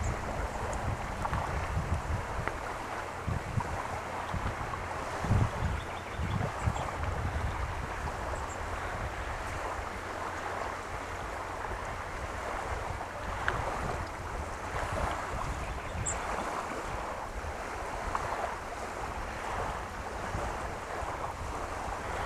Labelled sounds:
Long-tailed Tit (Aegithalos caudatus)
- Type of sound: begging call